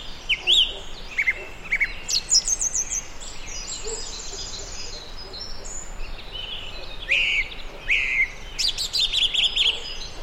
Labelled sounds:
Song Thrush (Turdus philomelos)
- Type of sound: song